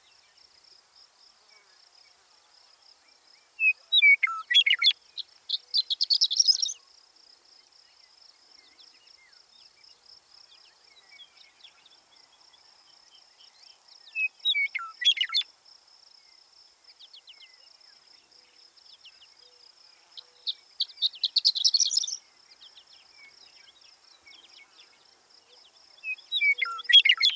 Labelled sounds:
Horned Lark (Eremophila alpestris)
- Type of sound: song